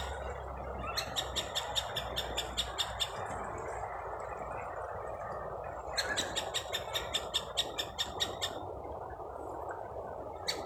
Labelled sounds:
Middle Spotted Woodpecker (Dendrocoptes medius)
- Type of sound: call